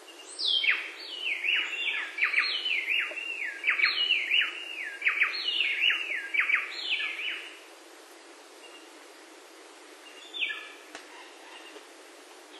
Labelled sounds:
Moustached Wren (Pheugopedius genibarbis)